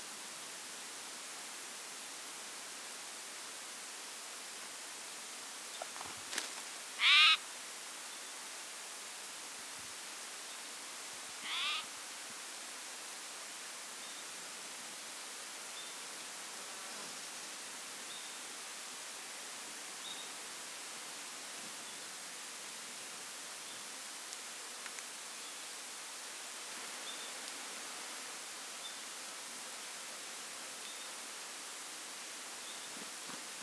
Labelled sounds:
Spotted Towhee (Pipilo maculatus)
- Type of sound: call
- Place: Lincoln Ranch, Bill Williams River, Arizona, United States
- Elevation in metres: 260
- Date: 2015-01-14 13:30
- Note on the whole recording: High pass filter ran and amplified. Female calling as feed under a Honey Mesquite which it was also moving through